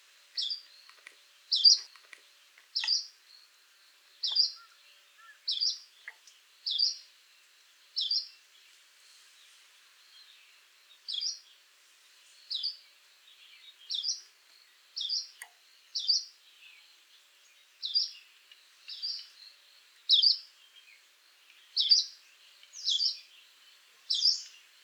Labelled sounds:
Hume's Leaf Warbler (Phylloscopus humei)
- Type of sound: call
- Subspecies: humei
- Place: Pak Sha O, Sai Kung District, New Territories, Hong Kong, China
- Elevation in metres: 70
- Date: 2020-11-29 12:30
- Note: Edge of evergreen broadleaf secondary forest. Normalised, 10dB NR 12dB HP 2.5kHz